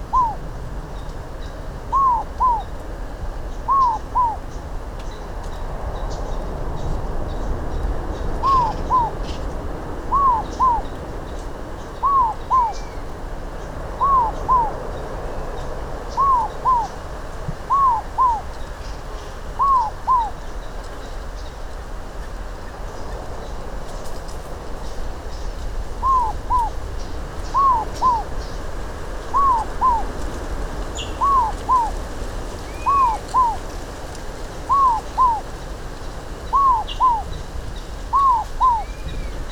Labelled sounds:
Inca Dove (Columbina inca)